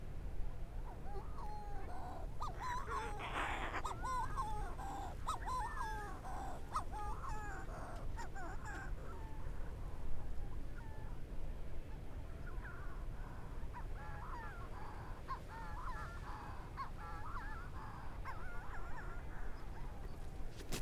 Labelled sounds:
Manx Shearwater (Puffinus puffinus)
- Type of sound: call, song
- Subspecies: puffinus
- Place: Marloes and St. Brides, Pembrokeshire, Wales, United Kingdom
- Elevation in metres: 30
- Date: 2016-05-20 00:11
- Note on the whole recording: Manx shearwater call and song ..? not filtered ... parabolic ... background noise ... had to happen ... bird moved up my body to sit on the recorder ... then flew on